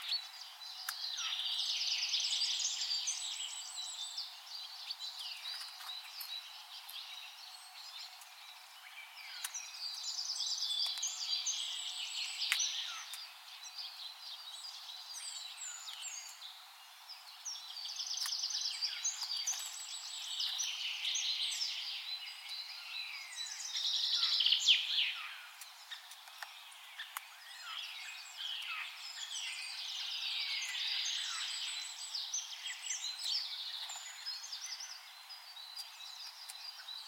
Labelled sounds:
Eurasian Jay (Garrulus glandarius)